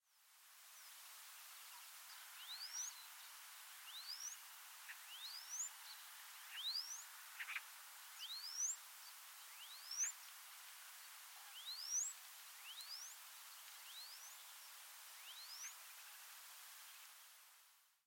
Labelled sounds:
Chinese Penduline Tit (Remiz consobrinus)
- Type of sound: call
- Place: near Tang hai, Hebei, China
- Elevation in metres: 0
- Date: 2013-04-19 14:00